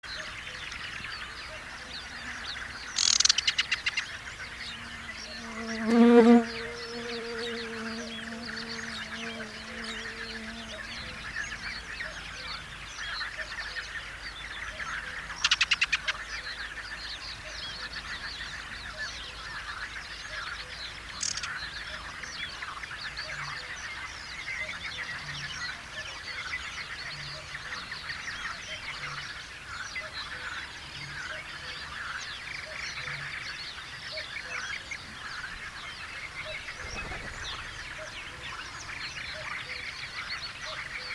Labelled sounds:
Sedge Warbler (Acrocephalus schoenobaenus)
- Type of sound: alarm call
- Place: Khvadukasy, Krasnochetayskiy rayon, Chuvashia, Russian Federation
- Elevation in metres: 70
- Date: 2017-05-27 06:00